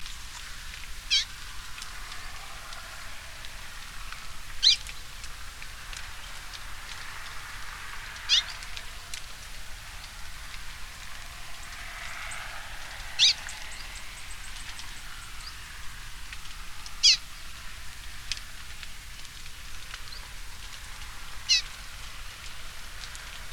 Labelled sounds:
Plumbeous Seedeater (Sporophila plumbea)
- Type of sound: call
- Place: Chapada dos Guimaraes, Mato Grosso, Brazil
- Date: 2005-07-19 06:00
- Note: ID certainty 100%. (Archiv. tape 371 side A track 17 seq. A)